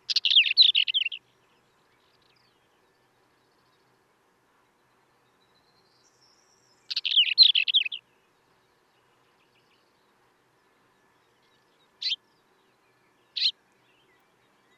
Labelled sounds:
Western Black-eared Wheatear (Oenanthe hispanica)
- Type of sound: song